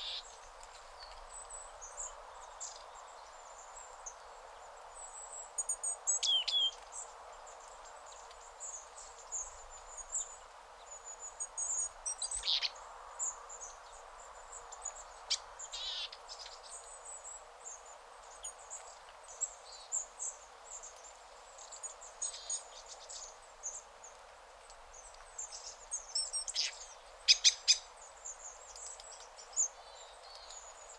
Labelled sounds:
Willow Tit (Poecile montanus)